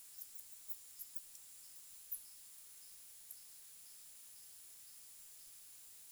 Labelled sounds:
Common Black Mastiff Bat (Molossus rufus)
- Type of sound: social call
- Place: Finca 63, Puntarenas Province, Costa Rica
- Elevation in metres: 30
- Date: 2023-06-02 17:30